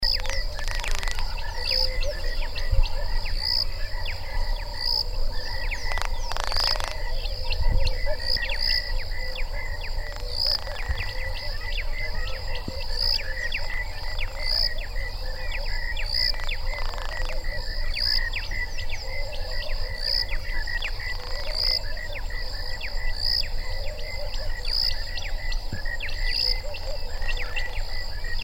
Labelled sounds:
Flappet Lark (Mirafra rufocinnamomea)
- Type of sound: flight call
- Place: Kruger Park, Ehlanzeni, Mpumalanga, South Africa
- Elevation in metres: 360
- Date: 2017-03-05 06:30
- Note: Flappet Lark displaying above our vehicle while recording birds in the open grassland close to camp